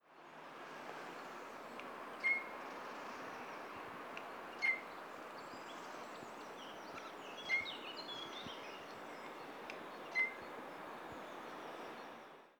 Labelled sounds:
Eurasian Jay (Garrulus glandarius)
- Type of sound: call
- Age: adult
- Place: Warszawa, Warszawa, mazowieckie, Poland
- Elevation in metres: 80
- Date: 2020-04-14 08:30
- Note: Riparian woodland. Sitting on the branch 2 m above the ground. 0:02